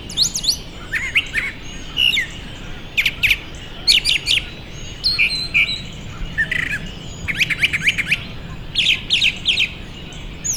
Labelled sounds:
Brown Thrasher (Toxostoma rufum)
- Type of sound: song